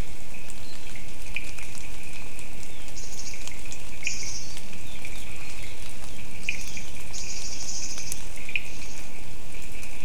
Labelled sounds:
Black-and-orange Flycatcher (Ficedula nigrorufa)
- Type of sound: call